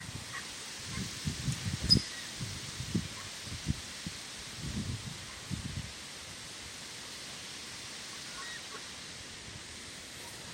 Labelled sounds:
Eurasian Coot (Fulica atra)
- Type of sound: begging call, hatchling or nestling
- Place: Stockholm, Stockholm Municipality, Stockholms län, Sweden
- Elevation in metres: 20
- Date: 2020-07-30 12:00